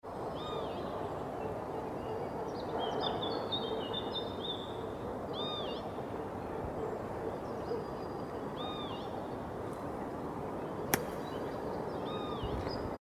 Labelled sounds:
Northern Lapwing (Vanellus vanellus)
- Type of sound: call
- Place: Gmina Pszczyna (near Pszczyna), pszczyński, śląskie, Poland
- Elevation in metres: 240
- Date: 2017-07-10 07:00